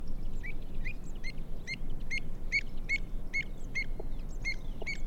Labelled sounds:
Pied Avocet (Recurvirostra avosetta)
- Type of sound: alarm call
- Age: adult
- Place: Arrondissement de Rochefort (near Saint-Denis-d'Oléron), Charente-Maritime, Nouvelle-Aquitaine, France
- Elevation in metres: 0
- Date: 2022-07-01 09:00